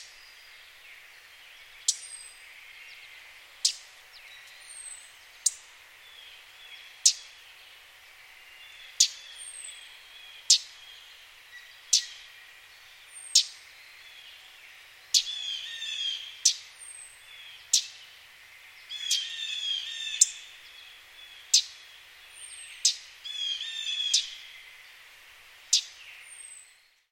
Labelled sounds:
Common Yellowthroat (Geothlypis trichas)
- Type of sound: alarm call
- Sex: male
- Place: Lower Moreland (near Bryn Athyn), Montgomery County, Pennsylvania, United States
- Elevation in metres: 50
- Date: 2014-05-26 08:40
- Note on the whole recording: various chips including high chip calls